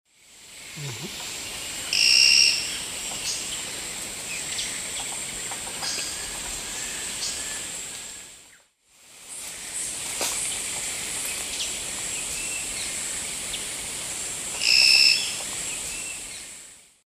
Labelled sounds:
Double-banded Pygmy Tyrant (Lophotriccus vitiosus)
- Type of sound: call
- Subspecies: affinis
- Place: Sucumbíos: Pañacocha, left (n) bank Río Napo, Ecuador
- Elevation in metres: 230